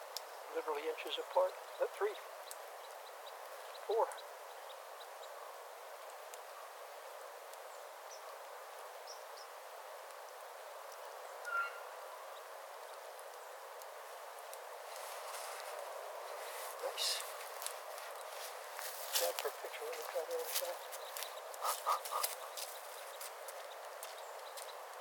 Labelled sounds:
Red Crossbill (Loxia curvirostra)
- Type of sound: call